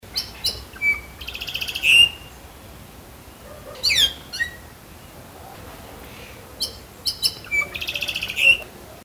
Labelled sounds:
Austral Blackbird (Curaeus curaeus)
- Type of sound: song
- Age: adult
- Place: La Florida, Santiago, Región Metropolitana, Chile
- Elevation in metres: 700
- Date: 2021-01-01 09:30